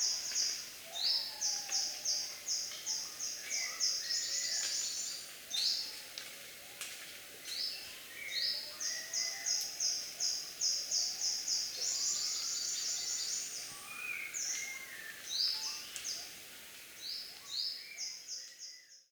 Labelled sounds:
Olive-backed Sunbird (Cinnyris jugularis)
- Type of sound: song